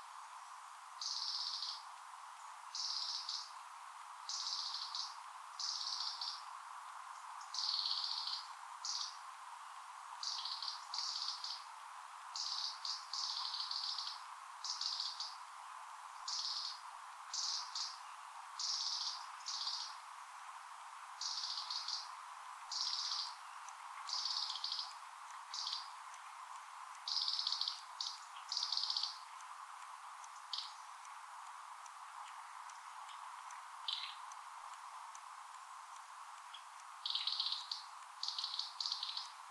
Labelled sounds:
Red-breasted Flycatcher (Ficedula parva)
- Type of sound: call